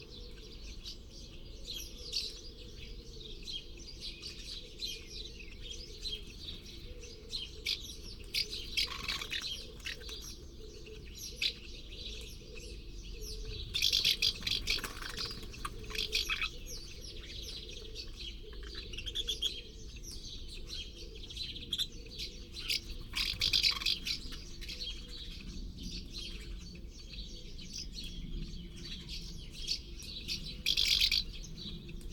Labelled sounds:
Common House Martin (Delichon urbicum)
- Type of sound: call, flight call
- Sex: female, male
- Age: juvenile
- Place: Ryedale District (near Helperthorpe), North Yorkshire, England, United Kingdom
- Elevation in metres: 80
- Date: 2007-07-29 19:50
- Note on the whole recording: House martin calls ... not filtered ... parabolic ... sounds and calls near to a bird's nest ... plus jet plane